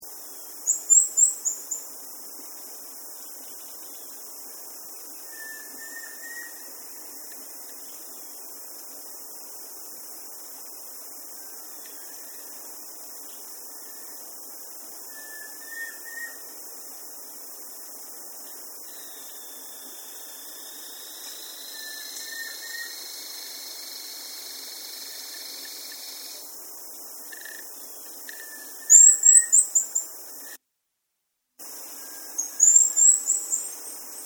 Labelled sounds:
Band-tailed Fruiteater (Pipreola intermedia)
- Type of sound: call, calls (song?)
- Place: Bolivia Old rd Cochabamba - V. Tunari, Camp 2; Carrasco NP, Cochabamba 2000 -, Bolivia
- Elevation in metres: 2500
- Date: 1996-06-07 7:46